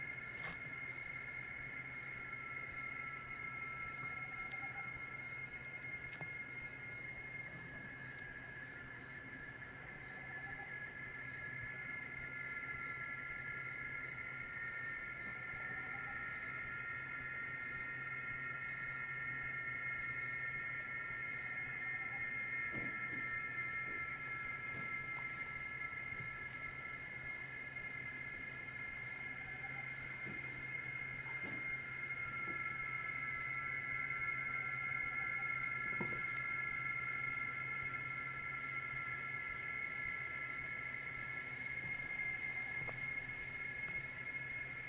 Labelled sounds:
Tropical Screech Owl (Megascops choliba)
- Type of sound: call
- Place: Pousada do Parque, Chapada dos Guimares, Mato Grosso, Brazil
- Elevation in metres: 700
- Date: 2019-09-28 05:00